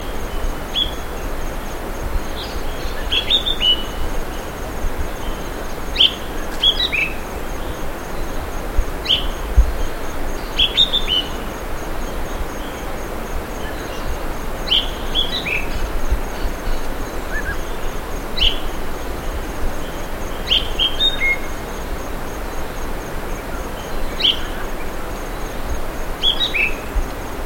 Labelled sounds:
Chestnut Bulbul (Hemixos castanonotus)
- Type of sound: song
- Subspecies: canipennis
- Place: Fujian province, Dai Yun Shan, China
- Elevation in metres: 1500
- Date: 2010-05-17